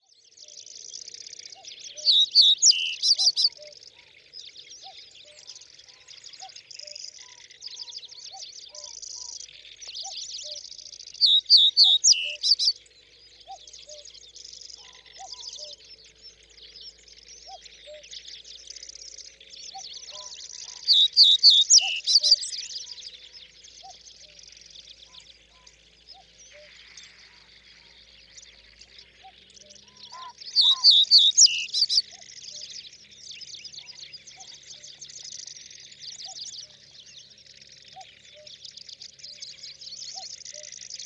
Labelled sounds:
Common Reed Bunting (Emberiza schoeniclus)
- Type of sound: song
- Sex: male
- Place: Muraviovka Park, Russian Federation
- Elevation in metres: 120
- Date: 2016-06-06 05:32